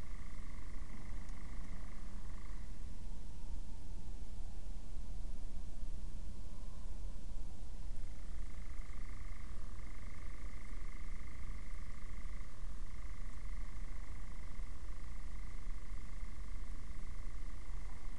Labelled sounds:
European Nightjar (Caprimulgus europaeus)
- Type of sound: song